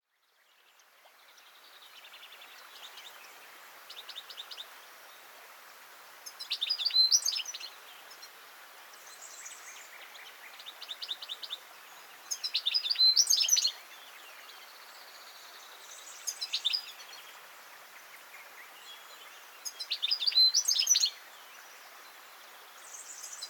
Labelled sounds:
European Goldfinch (Carduelis carduelis)
- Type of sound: song
- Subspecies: parva
- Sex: male
- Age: adult
- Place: Córdoba, Córdoba, Andalucía, Spain
- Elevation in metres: 130
- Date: 2019-05-30
- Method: in the hand
- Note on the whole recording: Hábitat de antiguo bosque de ribera donde la mayoría de árboles murieron siendo sustituidos por tarajal y junquera. Más lejos del agua hay bosque mediterráneo con estrato arbóreo y arbustivo